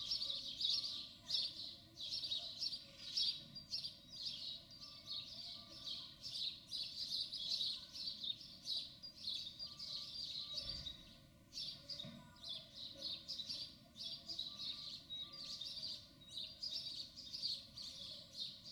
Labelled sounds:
House Sparrow (Passer domesticus)